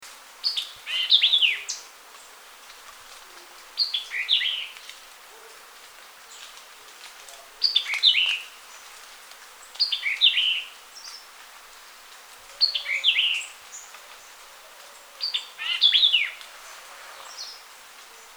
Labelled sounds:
White-eyed Vireo (Vireo griseus)
- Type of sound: song
- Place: Tuxtla Gutiérrez, Tuxtla Gutiérrez, Chiapas, Mexico
- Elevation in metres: 1200
- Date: 2015-03-21 09:30
- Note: [Thanks to Andrew Spencer for the ID]